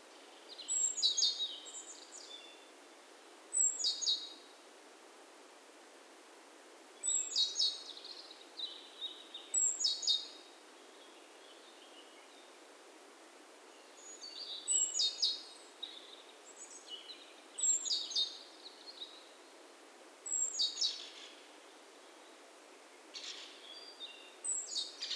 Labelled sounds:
Great Tit (Parus major)